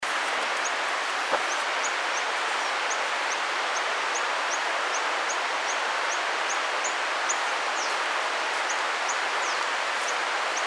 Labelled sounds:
Rufous-tailed Tyrant (Knipolegus poecilurus)
- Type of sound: call
- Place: El Carmen, Piura, Peru
- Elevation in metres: 1900
- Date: 2014-06-11 13:30